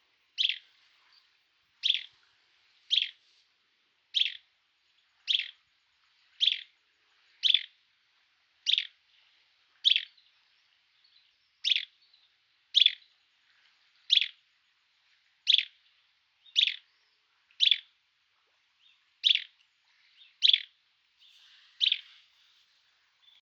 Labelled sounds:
Tawny-crowned Pygmy Tyrant (Euscarthmus meloryphus)
- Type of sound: call